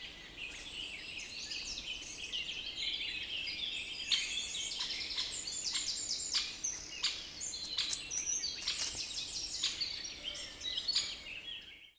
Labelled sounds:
Great Spotted Woodpecker (Dendrocopos major)